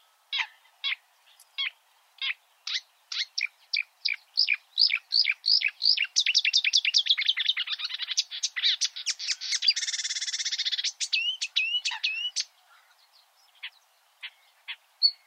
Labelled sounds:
Marsh Warbler (Acrocephalus palustris)
- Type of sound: song